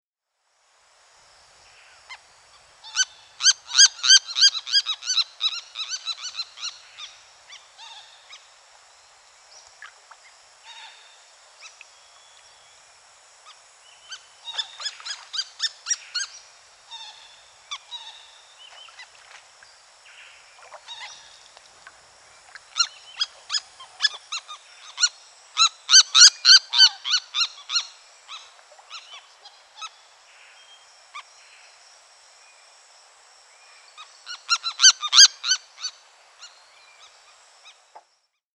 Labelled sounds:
Yellow-billed Tern (Sternula superciliaris)
- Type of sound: call
- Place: Explornapo, Loreto, Peru
- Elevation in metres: 120
- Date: 2010-07-25 16:30